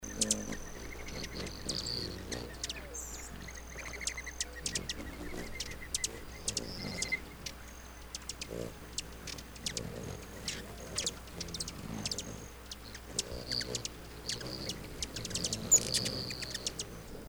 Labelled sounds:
Rufous Hummingbird (Selasphorus rufus)
- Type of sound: call
- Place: United States Portal, Arizona, United States
- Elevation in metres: 1400
- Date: 2013-04-19 17:05